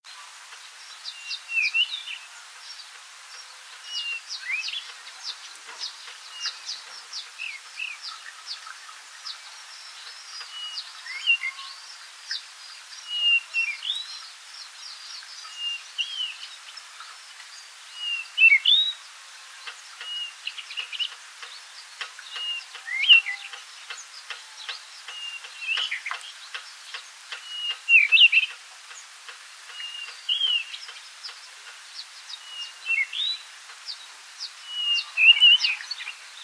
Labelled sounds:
Cape Robin-Chat (Cossypha caffra)
- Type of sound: song
- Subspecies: iolaema
- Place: Igumbilo Ranch, Makete, Njombe, Mbeya Region, Tanzania
- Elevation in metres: 2600
- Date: 2018-12-27 06:00
- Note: Thanks to David Moyer for ID help!